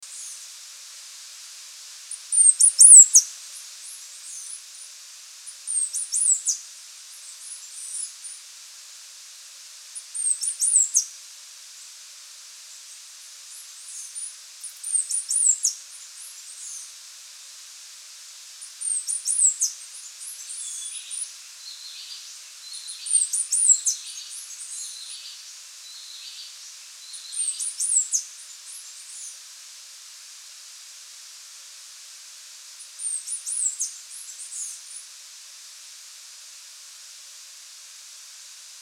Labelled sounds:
Black-headed Brushfinch (Arremon atricapillus)
- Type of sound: song
- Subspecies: atricapillus
- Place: Central Valle de Anchicaya, off Valle del Cauca, Colombia
- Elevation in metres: 1000
- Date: 2017-09-18 06:49